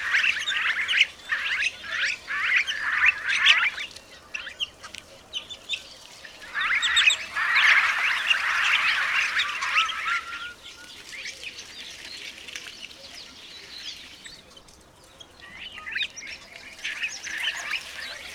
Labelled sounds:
Wattled Starling (Creatophora cinerea)
- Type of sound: call